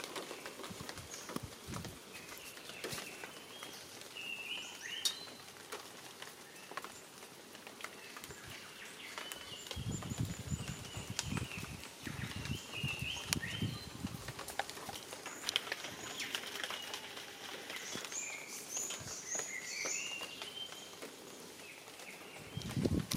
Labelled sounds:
Bassian Thrush (Zoothera lunulata)
- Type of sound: song